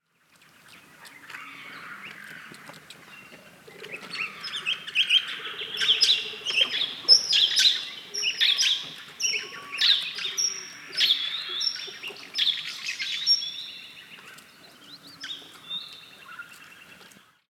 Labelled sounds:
Red-rumped Parrot (Psephotus haematonotus)
- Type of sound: call
- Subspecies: haematonotus
- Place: The Pilliga, New South Wales, Australia
- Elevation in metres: 320
- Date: 2020-06-27 09:00